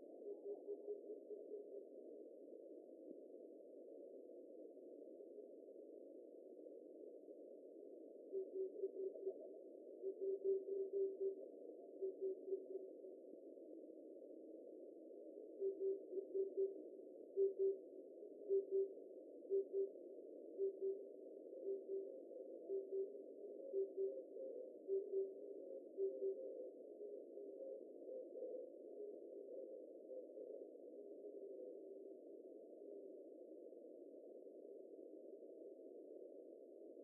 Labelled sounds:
Oriental Cuckoo (Cuculus optatus)
- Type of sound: song